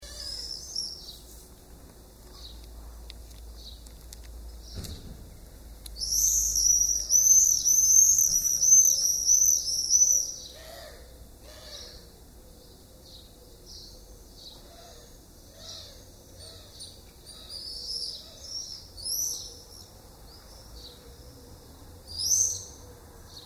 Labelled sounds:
Common Swift (Apus apus)
- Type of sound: flight call
- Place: Poitiers, Vienne, Aquitaine-Limousin-Poitou-Charentes, France
- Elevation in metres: 100
- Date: 2016-07-19 08:30